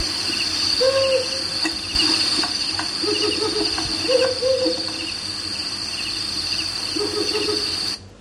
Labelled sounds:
Mottled Wood Owl (Strix ocellata)
- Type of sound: call, song
- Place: Sakhroli, Thane, Maharashtra, India
- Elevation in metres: 190
- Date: 2016-07-30 4:30